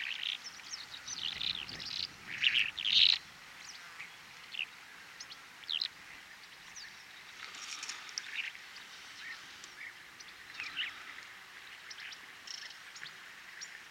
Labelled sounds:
Calandra Lark (Melanocorypha calandra)
- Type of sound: flight call